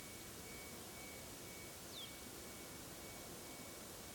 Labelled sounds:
Common Reed Bunting (Emberiza schoeniclus)
- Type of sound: flight call, nocturnal flight call
- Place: Chesterton, Cambridge, United Kingdom
- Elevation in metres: 10
- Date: 2019-10-27 01:39
- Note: Although the call is quite low frequency, I think this is a Reed Bunting rather than a Lapland Bunting